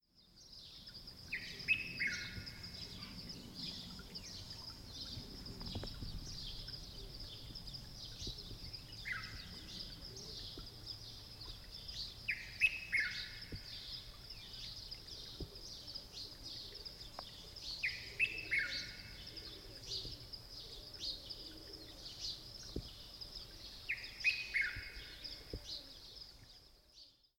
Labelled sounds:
White-spectacled Bulbul (Pycnonotus xanthopygos)
- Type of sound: call
- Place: Wadi Shis, Oman
- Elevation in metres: 320
- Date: 2020-03-18 06:30
- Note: Pair in tree on steep wadi edge, one of which calling at dawn